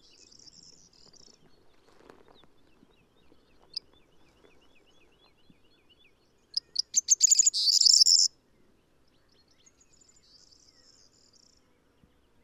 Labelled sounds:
Corn Bunting (Emberiza calandra)
- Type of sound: song